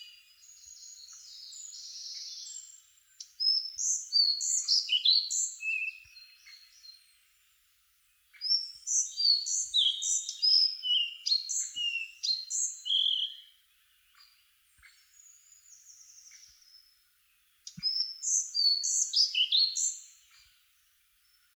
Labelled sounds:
Collared Flycatcher (Ficedula albicollis)
- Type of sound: song